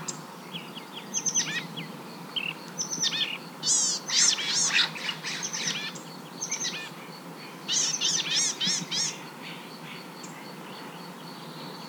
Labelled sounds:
Oak Titmouse (Baeolophus inornatus)